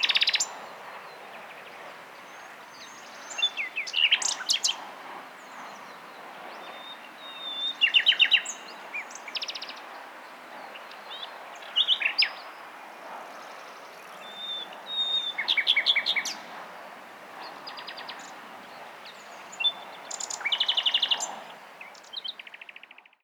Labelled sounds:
Common Nightingale (Luscinia megarhynchos)
- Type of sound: song